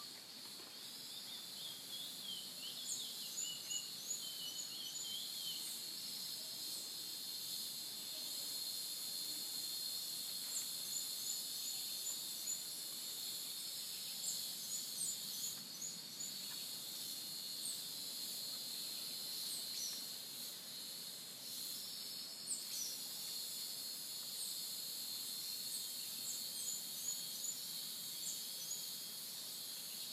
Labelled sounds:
Chestnut-bellied Seed Finch (Sporophila angolensis)
- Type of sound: song
- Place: Ubatuba, SP. Praia Vermelha do Sul, Brazil
- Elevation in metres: 10
- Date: 2018-01-28 08:30